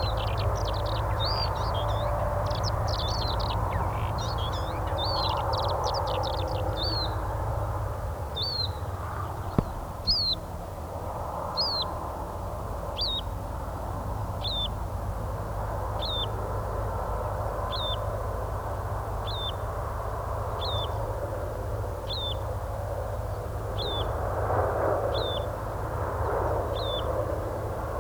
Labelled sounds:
Asian Short-toed Lark (Alaudala cheleensis)